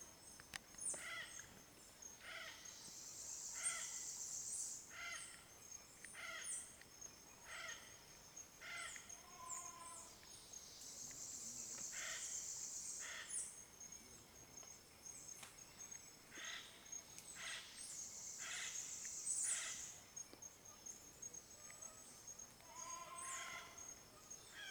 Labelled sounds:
Yellow-billed Amazon (Amazona collaria)
- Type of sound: call